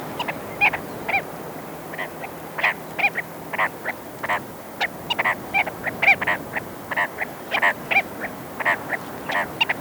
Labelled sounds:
Chestnut-bellied Sandgrouse (Pterocles exustus)
- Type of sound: call, calls in flight
- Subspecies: floweri
- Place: Sandafa Al Far, Egypt
- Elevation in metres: 43
- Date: 2012-05-10 09:29